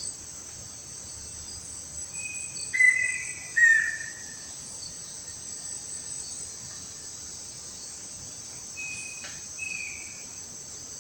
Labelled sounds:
Black-faced Antthrush (Formicarius analis)
- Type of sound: song